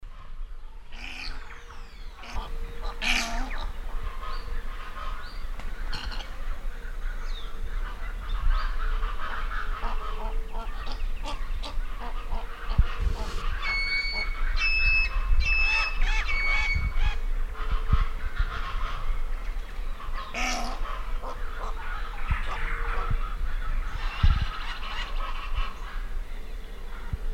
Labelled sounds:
Whistling Heron (Syrigma sibilatrix)
- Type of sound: song
- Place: Yacuma province, Beni department, Bolivia
- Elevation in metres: 140
- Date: 2006-08-31 07:10
- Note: the strangled calls are also Whistling Heron